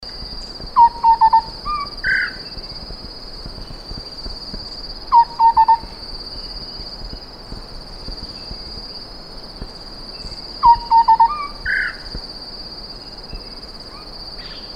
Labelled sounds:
White-browed Scimitar Babbler (Pomatorhinus schisticeps)
- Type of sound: call, song
- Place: Sarpang, Sarpang, Bhutan
- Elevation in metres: 1200
- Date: 2019-07-08 10:00